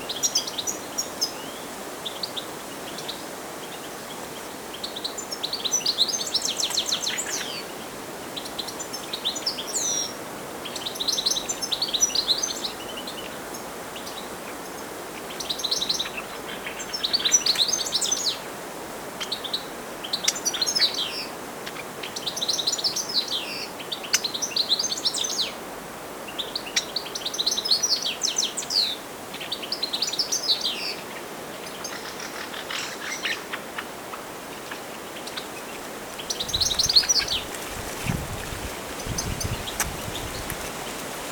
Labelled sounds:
European Goldfinch (Carduelis carduelis)